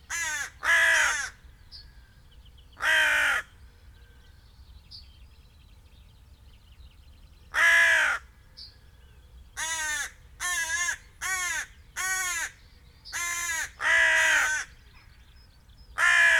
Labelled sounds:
Carrion Crow (Corvus corone)
- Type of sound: call